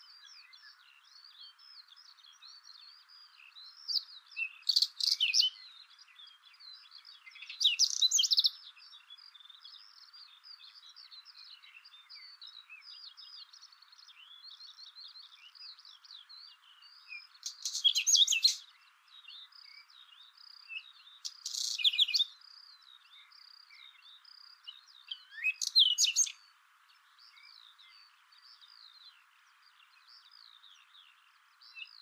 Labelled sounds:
Whinchat (Saxicola rubetra)
- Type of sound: song
- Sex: male
- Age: adult
- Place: Dahme-Spreewald (near Bestensee), Brandenburg, Germany
- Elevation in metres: 40
- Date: 2020-05-08 06:09